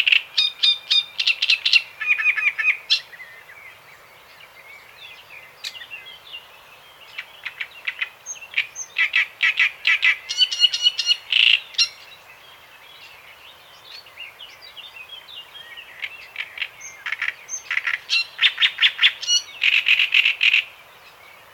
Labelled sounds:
Great Reed Warbler (Acrocephalus arundinaceus)
- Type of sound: song